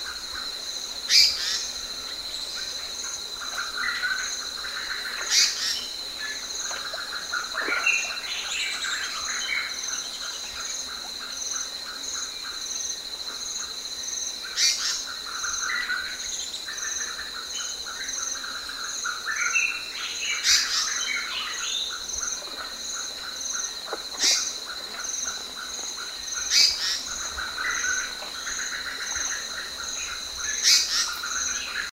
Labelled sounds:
Rufous-vented Paradise Flycatcher (Terpsiphone rufocinerea)
- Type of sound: call